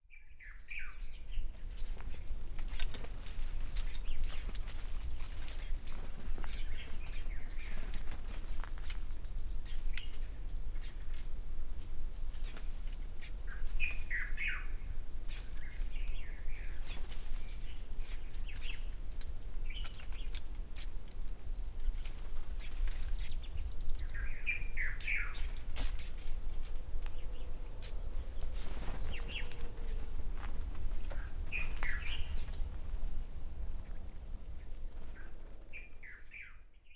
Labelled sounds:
Arabian Babbler (Argya squamiceps)
- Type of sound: call
- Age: adult
- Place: Al Soudah Waterfall, Saudi Arabia
- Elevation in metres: 2600
- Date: 2022-04-06 06:00
- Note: Group of babblers, calling in response to recordist, in trackside shrubbery. Also White-spectacled Bulbul